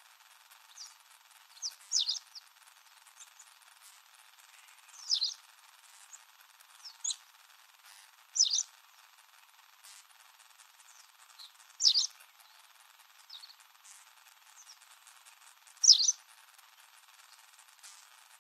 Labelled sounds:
White Wagtail (Motacilla alba)